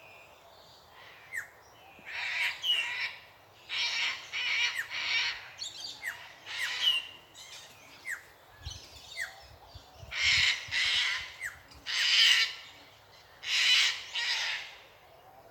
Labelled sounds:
Sulphur-crested Cockatoo (Cacatua galerita)
- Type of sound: flight call
- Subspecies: fitzroyi
- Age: adult
- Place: Moth Block (Casuarina Coastal Reserve Land Care Group) (near Tiwi), Darwin Municipality, Northern Territory, Australia
- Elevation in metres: 10
- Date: 2021-10-01 07:35